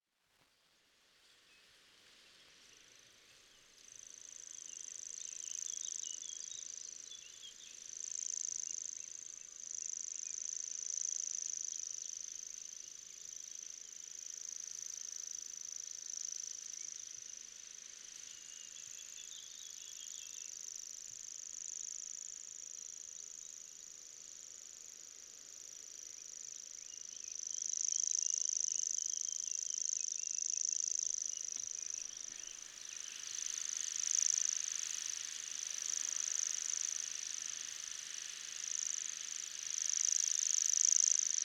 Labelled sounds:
Common Grasshopper Warbler (Locustella naevia)
- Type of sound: song
- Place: Lelystad, Lelystad, Flevoland, Netherlands
- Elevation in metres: 0
- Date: 2022-06-05 05:18